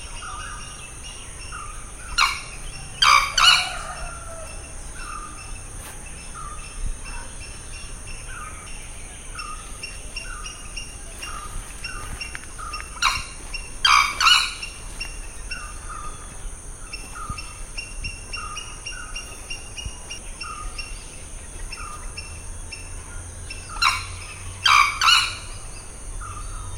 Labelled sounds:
Sri Lanka Junglefowl (Gallus lafayettii)
- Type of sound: song
- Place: Kitulgala, Kegalle, Sabaragamuwa Province, Sri Lanka
- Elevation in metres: 110
- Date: 2015-04-21 07:30